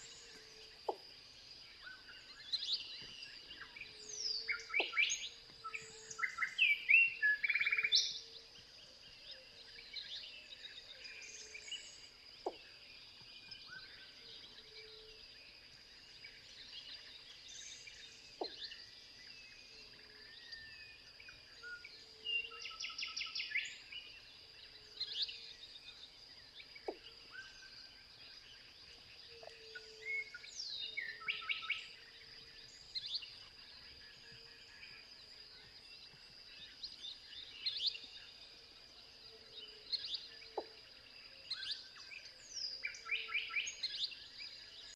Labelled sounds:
Lesser Roadrunner (Geococcyx velox)
- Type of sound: call